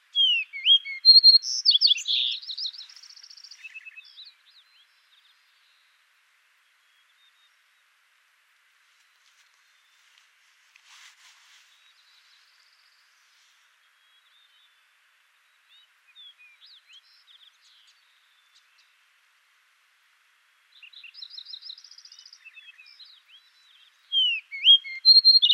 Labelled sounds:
Slate-colored Fox Sparrow (Passerella schistacea)
- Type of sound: song